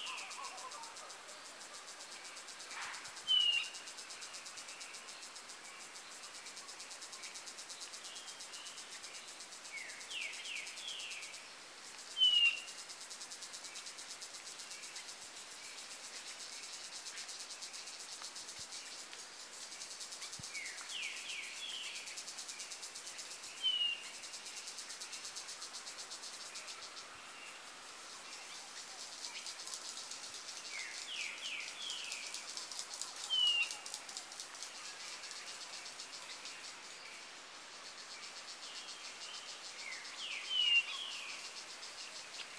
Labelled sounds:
Blue-naped Chlorophonia (Chlorophonia cyanea)
- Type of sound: call